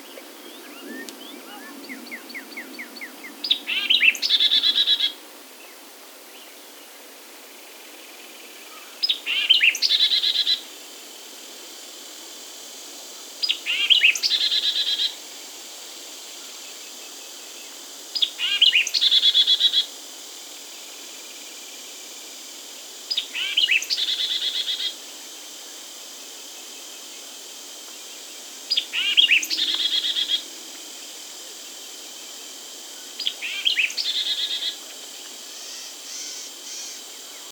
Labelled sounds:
White-eyed Vireo (Vireo griseus)
- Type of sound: song